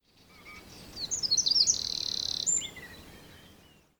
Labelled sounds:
Eurasian Wren (Troglodytes troglodytes)
- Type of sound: song
- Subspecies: kabylorum
- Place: Tinja, Gouvernorat de Bizerte, Tunisia
- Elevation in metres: 50
- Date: 2016-02-03 11:25